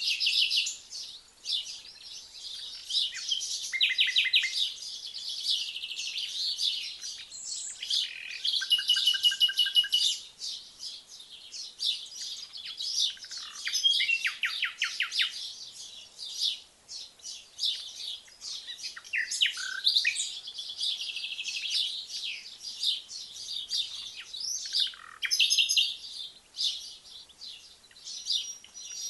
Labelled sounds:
House Sparrow (Passer domesticus)